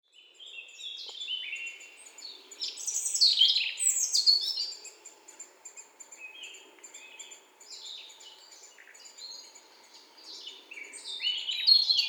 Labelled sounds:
European Robin (Erithacus rubecula)
- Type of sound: song
- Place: Gmina Iłowo-Osada (near Iłowo-Osada), działdowski, warmińsko-mazurskie, Poland
- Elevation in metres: 150
- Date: 2014-05-27 13:30